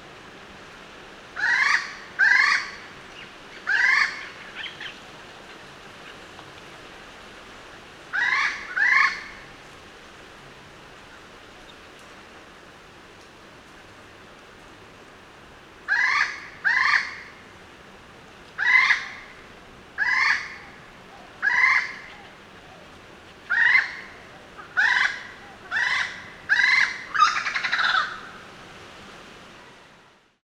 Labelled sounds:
White-necked Crow (Corvus leucognaphalus)
- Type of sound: call